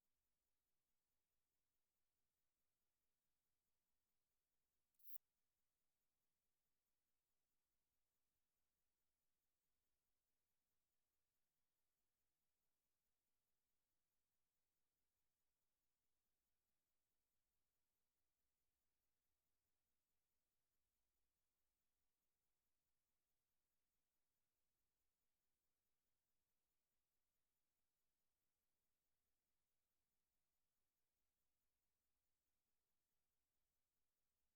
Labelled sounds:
Badajoz Saddle Bush-cricket (Ephippigerida laserena)
- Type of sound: calling song
- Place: (Extremadura - Caceres); Minas de Miraflores, 2016-06-29 loc 2, Spain
- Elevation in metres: 420
- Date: 2016-07-08 00:47